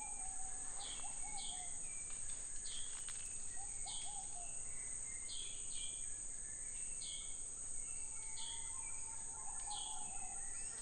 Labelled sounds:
Rose-breasted Chat (Granatellus pelzelni)
- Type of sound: call